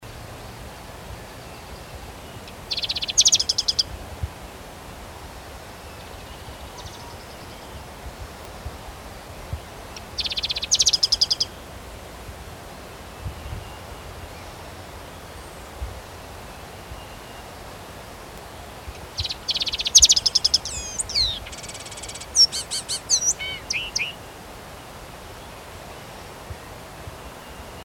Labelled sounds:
Black-and-white Seedeater (Sporophila luctuosa)
- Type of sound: song
- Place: Azuay: upper Yunguilla Valley, Ecuador
- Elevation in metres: 1750
- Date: 2012-03-11
- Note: Semi-humid bushy slope with patches of humid forest